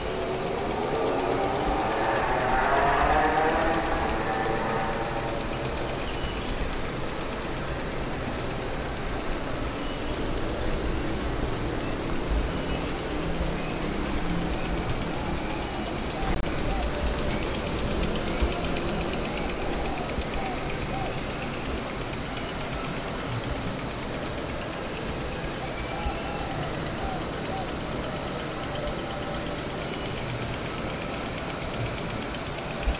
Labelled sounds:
Blue Nuthatch (Sitta azurea)
- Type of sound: song
- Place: Cibodas Botanical Gardens, Java, Indonesia
- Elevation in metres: 1100
- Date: 2014-10-02 10:30